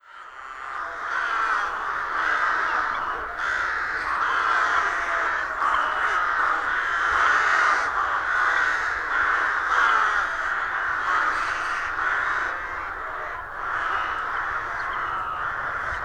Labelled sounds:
Rook (Corvus frugilegus)
- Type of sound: call
- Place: Astorga (near Villadangos del Paramo), León, Castilla y León, Spain
- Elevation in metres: 900
- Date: 2023-11-25 16:30
- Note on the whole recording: Birds in one breeding colony with very territorial behaviour